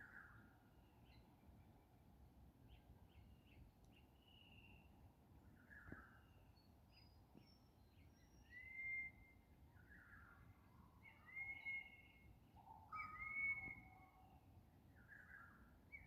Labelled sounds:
Fan-tailed Cuckoo (Cacomantis flabelliformis)